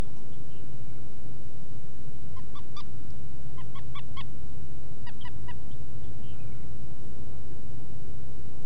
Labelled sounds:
Common Moorhen (Gallinula chloropus)
- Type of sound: nocturnal flight call
- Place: Ladys Island Chruch (near Our lady's Island), Wexford, County Wexford, Ireland
- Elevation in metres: 10
- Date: 2022-04-07 00:00